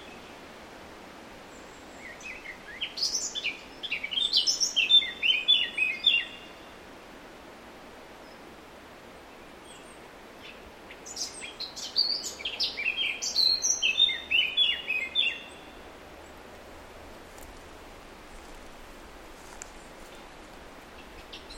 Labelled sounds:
Eurasian Blackcap (Sylvia atricapilla)
- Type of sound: song